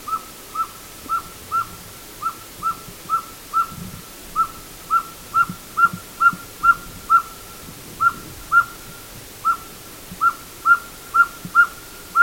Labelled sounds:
Northern Saw-whet Owl (Aegolius acadicus)
- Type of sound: call